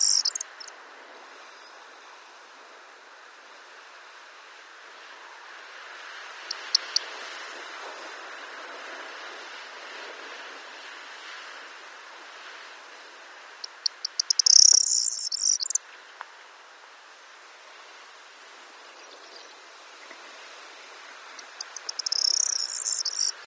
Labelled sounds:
Corn Bunting (Emberiza calandra)
- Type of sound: song